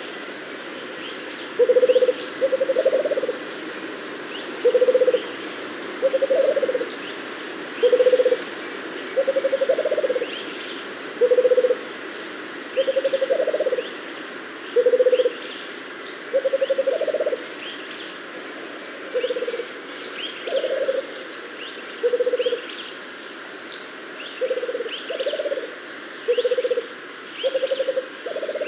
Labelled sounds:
Rufous-capped Motmot (Baryphthengus ruficapillus)
- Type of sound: song